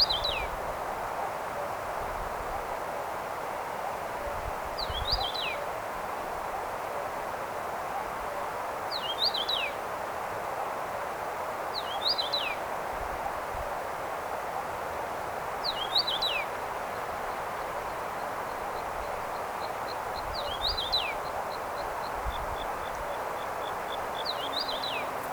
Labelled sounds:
Common Rosefinch (Carpodacus erythrinus)
- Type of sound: song